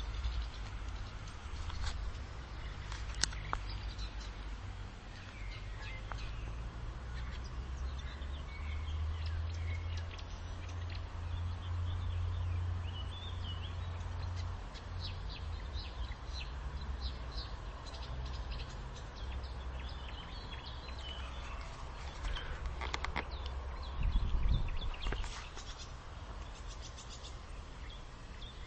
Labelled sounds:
Marsh Warbler (Acrocephalus palustris)
- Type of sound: song